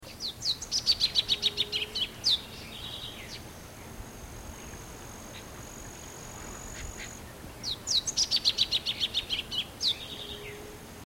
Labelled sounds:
Southern Yellowthroat (Geothlypis velata)
- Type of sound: song
- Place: Lençóis, Bahia, Brazil
- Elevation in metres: 500
- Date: 2005-09-17 7:00